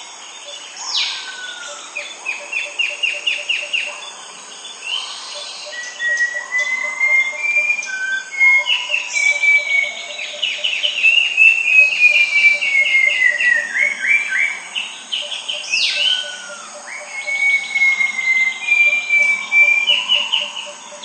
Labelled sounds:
Rufous-crowned Babbler (Malacopteron magnum)
- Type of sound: song